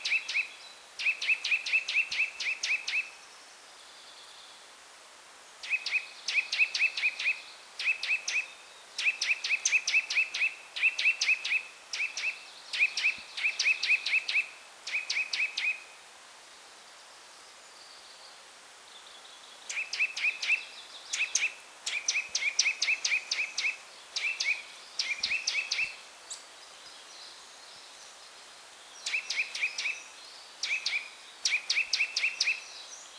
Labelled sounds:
Eurasian Nuthatch (Sitta europaea)